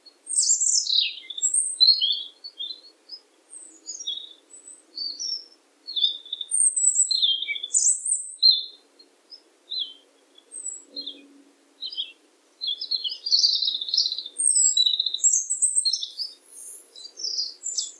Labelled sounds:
European Robin (Erithacus rubecula)
- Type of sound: song